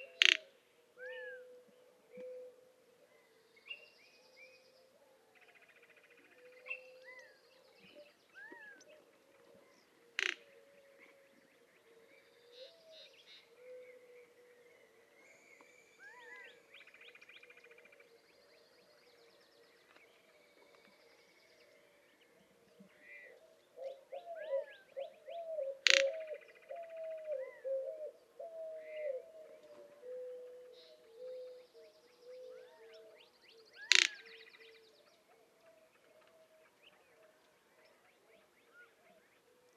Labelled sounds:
Greater Roadrunner (Geococcyx californianus)
- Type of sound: bill rattle